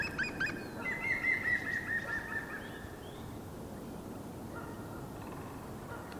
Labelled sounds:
European Green Woodpecker (Picus viridis)
- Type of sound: call, song
- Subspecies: viridis
- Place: Ócsa, Pest County, Hungary
- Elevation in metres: 110
- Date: 2022-01-15 08:00